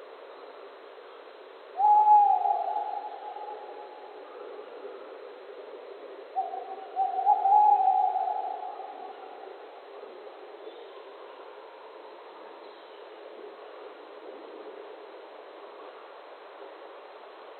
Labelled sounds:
Tawny Owl (Strix aluco)